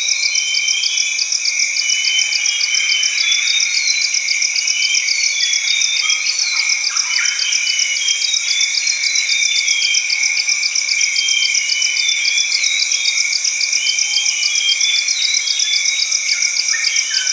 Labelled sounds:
Forest Robin (Stiphrornis erythrothorax)
- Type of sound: song